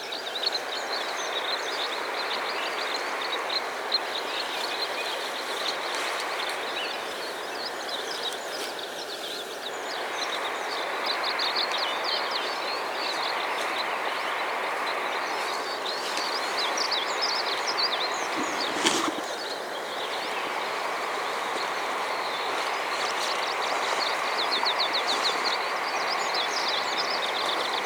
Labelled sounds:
Red Crossbill (Loxia curvirostra)